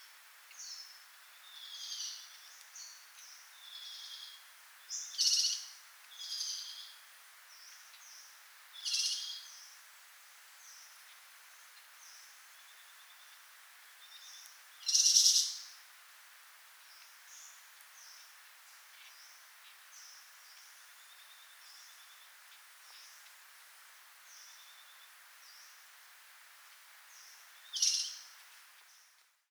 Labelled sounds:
Yunnan Fulvetta (Alcippe fratercula)
- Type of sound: call